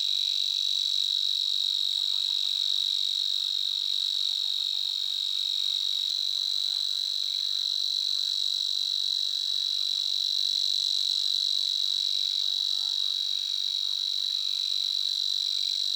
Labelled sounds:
Savi's Warbler (Locustella luscinioides)
- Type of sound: song